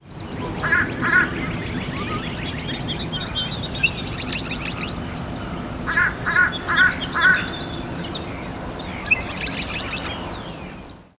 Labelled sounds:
Fish Crow (Corvus ossifragus)
- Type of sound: call
- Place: Oaks, Montgomery County, Pennsylvania, United States
- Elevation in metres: 30
- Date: 2014-03-27 07:48